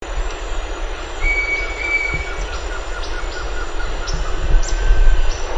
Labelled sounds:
Ringed Woodpecker (Celeus torquatus)
- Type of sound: song
- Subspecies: occidentalis
- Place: Ramal Seringal Cachoeira, Xapuri, Acre, Brazil
- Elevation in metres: 260
- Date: 2013-06-23 07:00